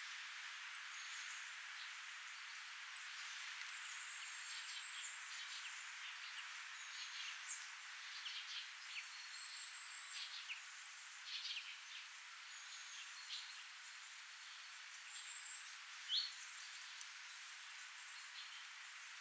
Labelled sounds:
Goldcrest (Regulus regulus)
- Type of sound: call